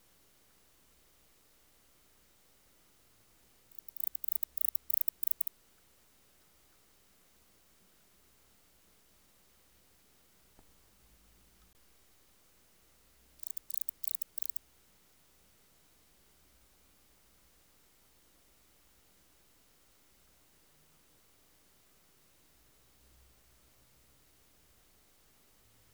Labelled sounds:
Balkan Saw Bush-cricket (Barbitistes yersini)
- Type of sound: calling song